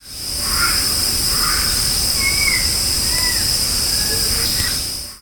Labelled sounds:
Chestnut-breasted Malkoha (Phaenicophaeus curvirostris)
- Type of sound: song
- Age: adult
- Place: Bukit Tinggi, Pahang, Malaysia
- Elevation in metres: 900
- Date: 2022-11-17 15:30